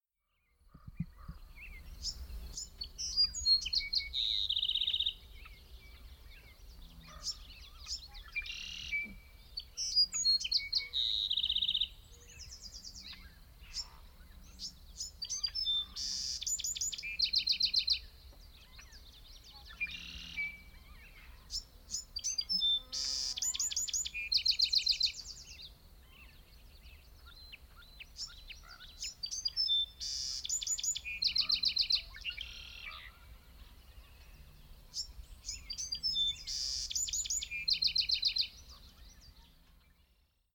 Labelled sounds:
Bewick's Wren (Thryomanes bewickii)
- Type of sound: song
- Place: Bosque del Apache NWR, Socorro county, NM. North seasonal rd, United States
- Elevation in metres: 1400
- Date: 2017-05-07 08:00
- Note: Boldly singing from the top of a small tree or shrub